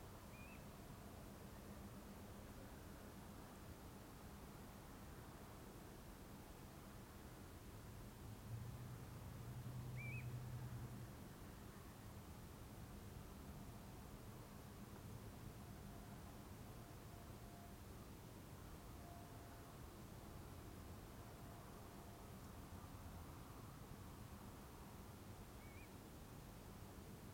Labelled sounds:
Common Ringed Plover (Charadrius hiaticula)
- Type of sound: nocturnal flight call
- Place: Middelburg, Middelburg, Zeeland, Netherlands
- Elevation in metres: 0
- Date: 2020-05-09 03:30